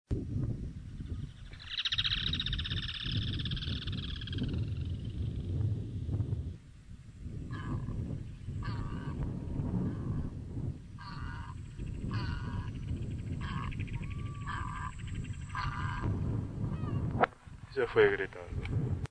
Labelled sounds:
Yellow-chinned Spinetail (Certhiaxis cinnamomeus)
- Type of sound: song
- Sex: female, male
- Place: Estancia S. Juan Poriahu, Corrientes -27.42, -57.11, Argentina
- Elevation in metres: 70
- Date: 1998-05-23 07:00
- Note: Duet of a nesting pair. Also flying Egretta alba